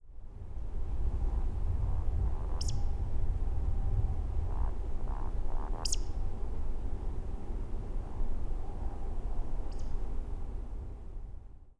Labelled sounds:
Eurasian Woodcock (Scolopax rusticola)
- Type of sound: song
- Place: Nenzing, Bludenz District, Vorarlberg, Austria
- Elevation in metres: 950
- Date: 2024-03-14 19:00